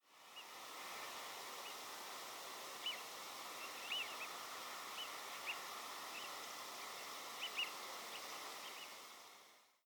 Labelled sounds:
Eurasian Wigeon (Mareca penelope)
- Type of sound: nocturnal flight call
- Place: Tarnos, Landes, Nouvelle-Aquitaine, France
- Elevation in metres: 40
- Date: 2022-03-02 22:20